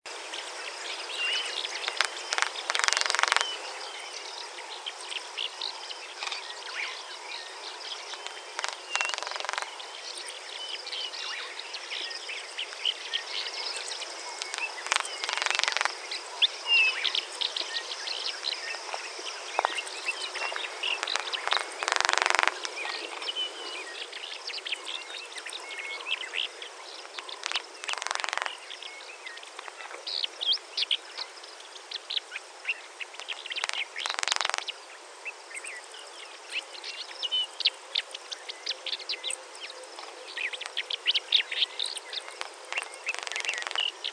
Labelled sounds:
Flappet Lark (Mirafra rufocinnamomea)
- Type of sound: song
- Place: East part of Queen Elizabeth National Park, Uganda
- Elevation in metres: 950
- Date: 2012-09-02 10:00
- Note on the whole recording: Flight song and wing flapping